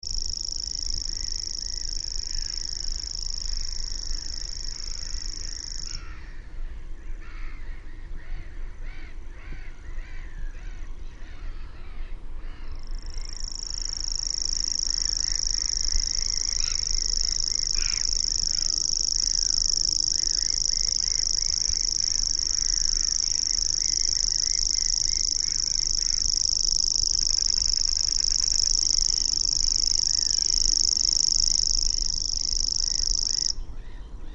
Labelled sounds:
Common Grasshopper Warbler (Locustella naevia)
- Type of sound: song
- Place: Uppsala, Uppsala län, Sweden
- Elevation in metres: 30
- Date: 2015-06-21 22:45